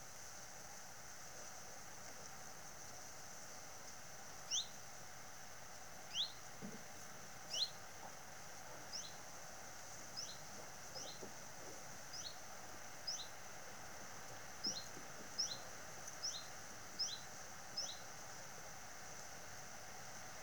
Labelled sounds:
Common Chiffchaff (Phylloscopus collybita)
- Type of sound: call
- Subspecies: collybita
- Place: Coddstown, Wexford, County Wexford, Ireland
- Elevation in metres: 0
- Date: 2023-12-17 16:00